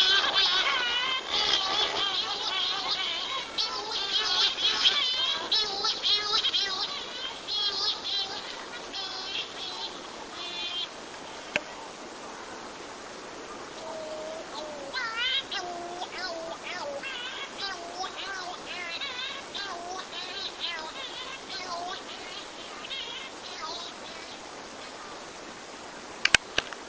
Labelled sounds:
Cory's Shearwater (Calonectris borealis)
- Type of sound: song